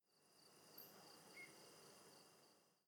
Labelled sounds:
Little Bittern (Ixobrychus minutus)
- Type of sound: nocturnal flight call
- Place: Baix Camp (near Riudecols), Tarragona, Catalunya, Spain
- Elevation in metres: 320
- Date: 2020-07-30 04:00